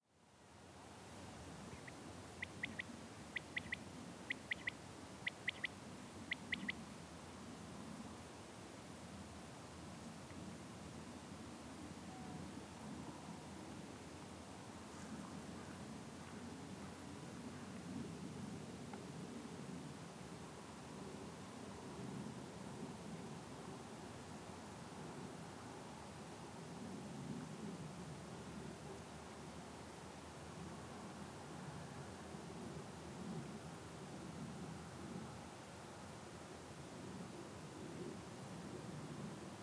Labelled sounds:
Common Quail (Coturnix coturnix)
- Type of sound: song
- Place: Ludwigsburg (near Eberdingen), Stuttgart, Baden-Württemberg, Germany
- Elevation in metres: 360
- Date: 2017-07-23 22:31
- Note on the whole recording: Farmland. Dusk. High-pass filter 75 Hz 48 dB, 400 Hz 6 dB